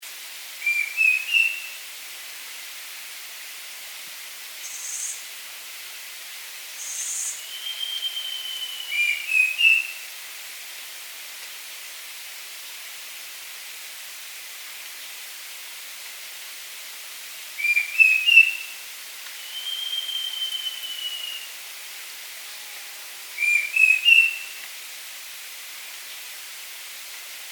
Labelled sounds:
Brown-banded Antpitta (Grallaria milleri)
- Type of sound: song
- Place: RNA El Mirador, Génova, Quindío, Colombia
- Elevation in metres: 2670
- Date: 2007-02-20 09:51